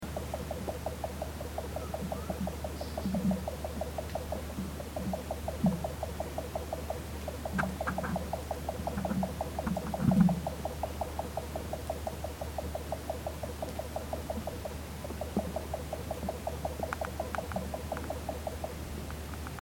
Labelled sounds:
Grey Nightjar (Caprimulgus jotaka)
- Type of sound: song
- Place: Tambon Tha Sala, Amphoe Phu Ruea, Chang Wat Loei, Thailand
- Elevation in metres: 1500
- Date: 2017-02-08 06:00